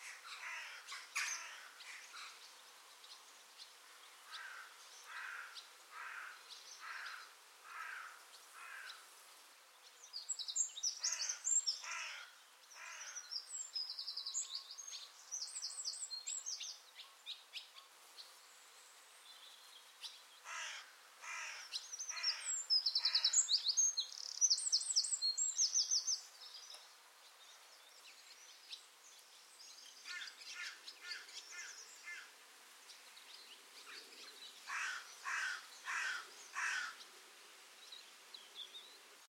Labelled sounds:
Carrion Crow (Corvus corone)